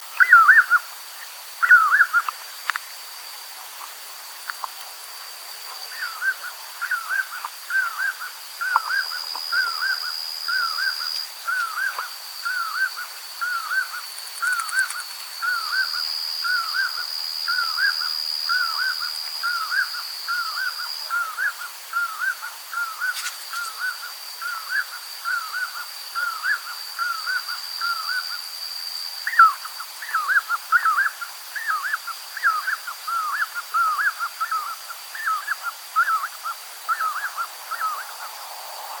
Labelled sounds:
Common Poorwill (Phalaenoptilus nuttallii)
- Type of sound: song
- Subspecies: dickeyi
- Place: Los Cabos, Baja California Sur, Mexico
- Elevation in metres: 90
- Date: 2013-08-18 20:22